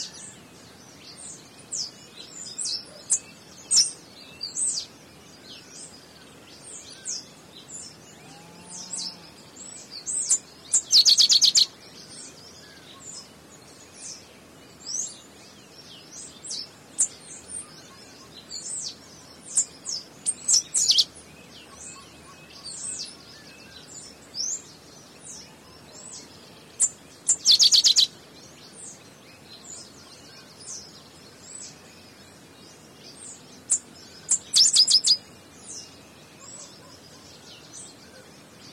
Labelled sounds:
Pale-headed Brushfinch (Atlapetes pallidiceps)
- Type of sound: subsong